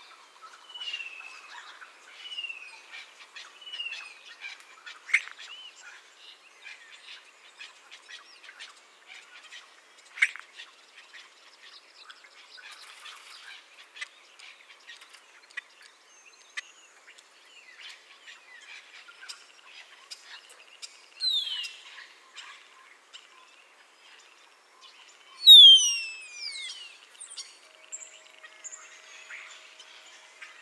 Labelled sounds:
Common Starling (Sturnus vulgaris)
- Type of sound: song